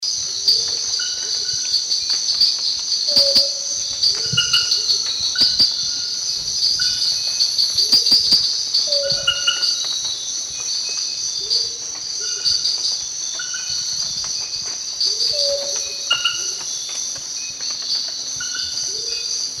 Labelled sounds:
Zigzag Heron (Zebrilus undulatus)
- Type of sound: song
- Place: Sucumbíos: 'Sacha Lodge', n bank Río Napo, Ecuador
- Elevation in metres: 230
- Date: 2003-04-11 05:45